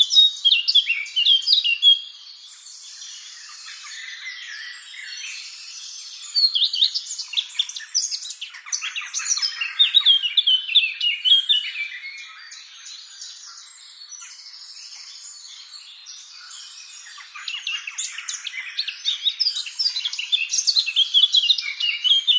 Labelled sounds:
Eurasian Blackcap (Sylvia atricapilla)
- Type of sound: song